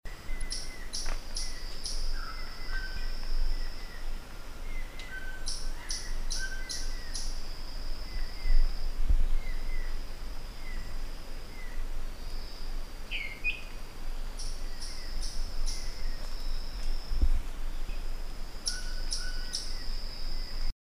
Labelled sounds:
Zimmer's Flatbill (Tolmomyias assimilis)
- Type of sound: call
- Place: Garimpinho, Araguaína, TO, Brazil
- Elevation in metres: 190
- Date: 2013-11-26 07:30
- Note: Junto de Sidnei de M. Dantas!